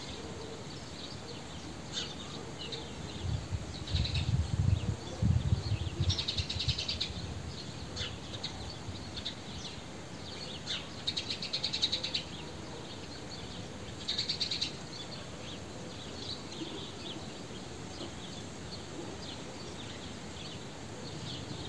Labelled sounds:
House Sparrow (Passer domesticus)
- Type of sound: alarm call
- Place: Cuenca Alta del Manzanares (near Soto del Real), Madrid, Comunidad de Madrid, Spain
- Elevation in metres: 950
- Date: 2020-03-19 16:56